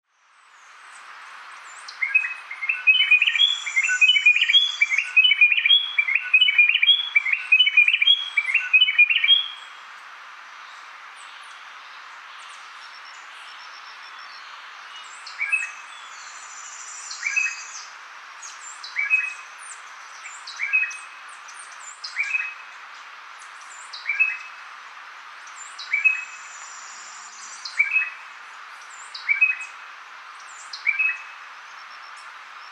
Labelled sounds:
Grey-breasted Wood Wren (Henicorhina leucophrys)
- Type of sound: call, song
- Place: Reserva Las Tangaras, Mindo, Pichincha, Ecuador
- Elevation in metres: 1400
- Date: 2013-12-13 12:30
- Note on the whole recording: Two individuals vocalizing. Habitat: riparian secondary forest